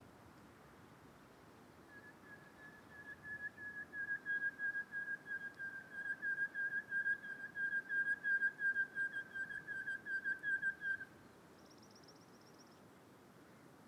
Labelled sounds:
Spiny-cheeked Honeyeater (Acanthagenys rufogularis)
- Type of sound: song
- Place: Paroo Darling National Park, New South Wales, Australia
- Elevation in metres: 120
- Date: 2021-10-03 09:30